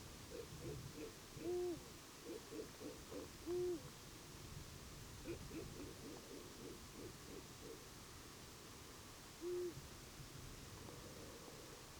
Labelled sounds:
Eurasian Eagle-Owl (Bubo bubo)
- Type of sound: song
- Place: Chandmani, Khovd, Mongolia
- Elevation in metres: 3400
- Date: 2022-08-28 22:00